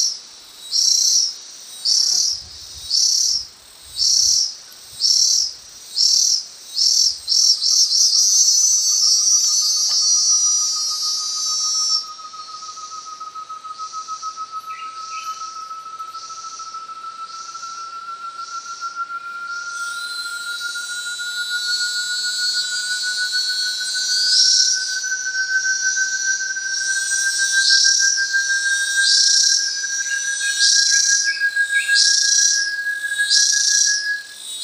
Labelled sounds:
Cryptic Antthrush (Chamaeza meruloides)
- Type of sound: song